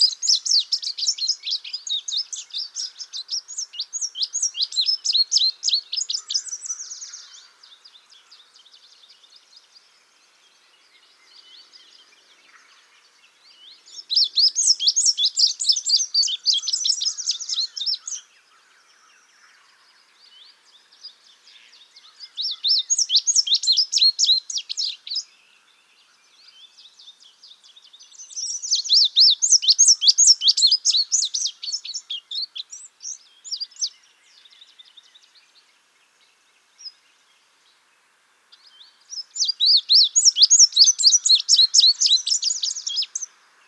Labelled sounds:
Indigo Bunting (Passerina cyanea)
- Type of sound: song